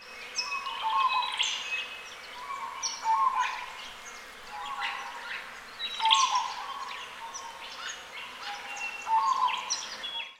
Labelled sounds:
Peaceful Dove (Geopelia placida)
- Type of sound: song
- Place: Genowlan Rd, Glen Alice, New South Wales, Australia
- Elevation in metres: 320
- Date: 2013-12-27 09:00